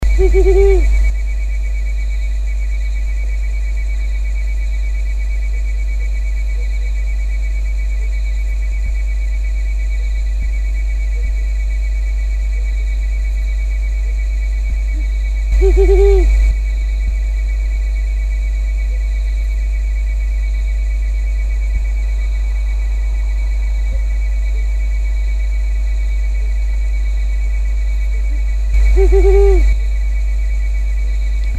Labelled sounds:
Brown Wood Owl (Strix leptogrammica)
- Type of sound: call
- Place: Yongkola, Trogon Villa, Bhutan
- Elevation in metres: 1600
- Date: 2019-11-01 10:00
- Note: One calling every night at our hotel in Yongkola